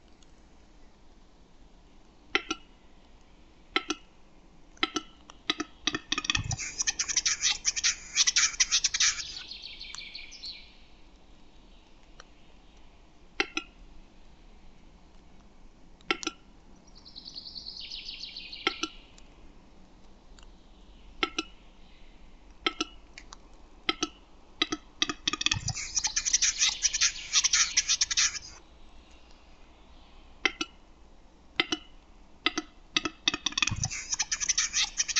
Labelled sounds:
Western Capercaillie (Tetrao urogallus)